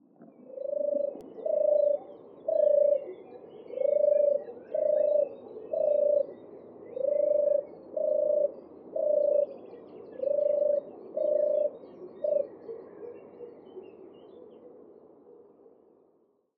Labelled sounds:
European Turtle Dove (Streptopelia turtur)
- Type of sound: song
- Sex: male
- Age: adult
- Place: Arrondissement de Rennes (near Paimpont), Ille-et-Vilaine, Bretagne, bosquet de la Roncière, France
- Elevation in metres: 170
- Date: 2023-05-21 06:29
- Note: This little wood was razed in November 2023 to increase corn production. This recording concerns the sounds of the last population of these protected species, sacrificed to intensive agriculture without any reaction from French institutions. Ce boisement a été rasé en novembre 2023 pour augmenté une production de maïs. Cet enregistrement concerne les sons de la dernière population de ces espèces protégées, sacrifiées à l'agriculture intensive sans aucune réaction des institutions françaises